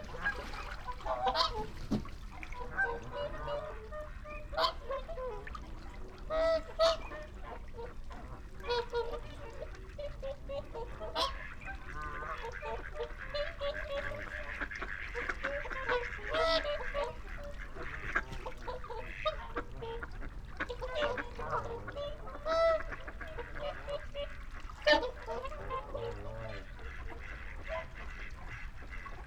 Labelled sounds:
Whooper Swan (Cygnus cygnus)